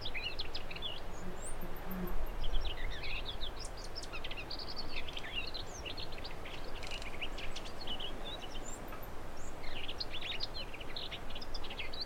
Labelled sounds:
Lesser Whitethroat (Curruca curruca)